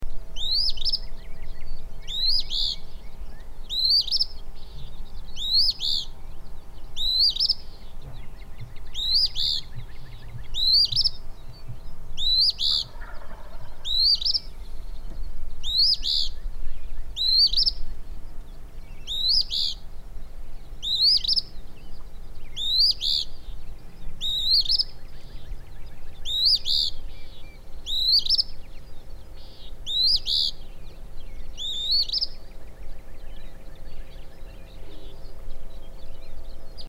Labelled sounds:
Eastern Phoebe (Sayornis phoebe)
- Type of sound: song
- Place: Konza Prairie Nature Preserve, Riley County, Kansas, United States
- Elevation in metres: 320
- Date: 2017-05-12 05:35
- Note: Dawn song from bird in wooded drainage crossing under entrance road